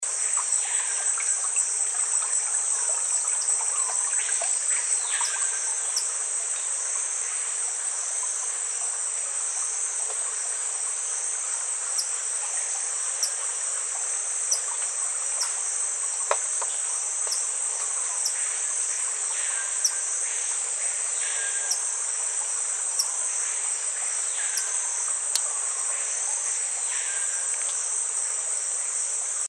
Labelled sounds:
Black-eared Fairy (Heliothryx auritus)
- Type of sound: flight call
- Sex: male
- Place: ZF2 km 34, 80km north of Manaus, Brazil
- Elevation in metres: 110
- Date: 2012-06-05 07:30